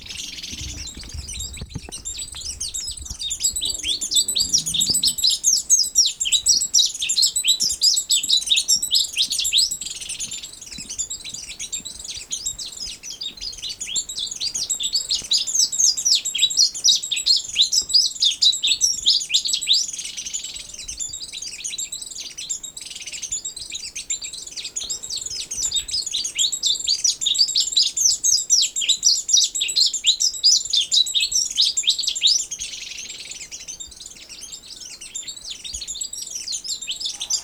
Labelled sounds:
Citrine Warbler (Myiothlypis luteoviridis)
- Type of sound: song
- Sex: female, male
- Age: adult
- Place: Cresta San Lorenzo, Amazonas, Peru
- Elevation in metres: 3100
- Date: 2022-11-17 07:30